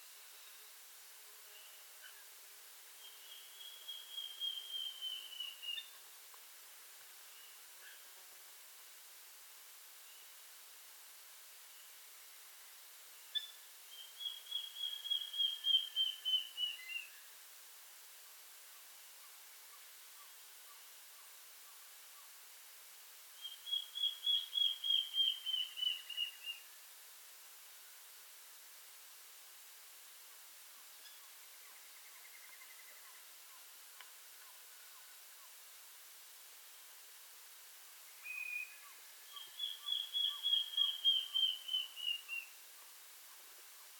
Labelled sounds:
Black-faced Antbird (Myrmoborus myotherinus)
- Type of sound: song